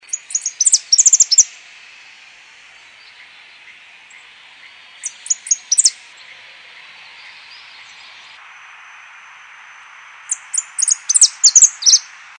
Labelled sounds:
Saffron Finch (Sicalis flaveola)
- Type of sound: song
- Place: Alarachi, Tarija, Bolivia
- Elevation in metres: 1100
- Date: 2005-02-28 17:30